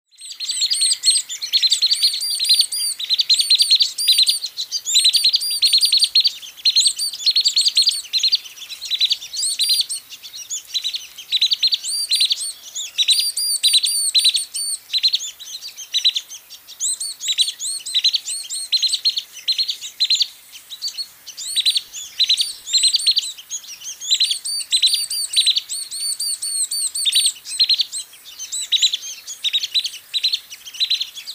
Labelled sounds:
Pygmy Nuthatch (Sitta pygmaea)
- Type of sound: begging call, call
- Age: adult, juvenile
- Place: Mount Laguna, Desert View Rd, San Diego County, California, United States
- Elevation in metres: 1800
- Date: 2020-06-15 07:57
- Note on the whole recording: about four, a couple adults with a couple juveniles following and begging